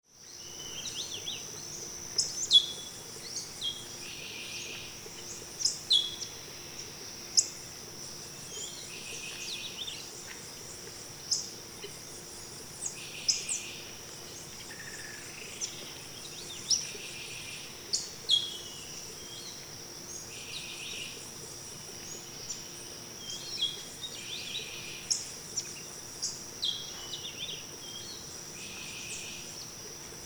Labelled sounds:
Orange-throated Tanager (Wetmorethraupis sterrhopteron)
- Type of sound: call
- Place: Zamora-Chinchipe: Nuevo Paraiso road 3 rd km SSE Nangaritza crossing, Nangaritza Valley, Ecuador
- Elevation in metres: 1014
- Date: 2010-08-06 08:55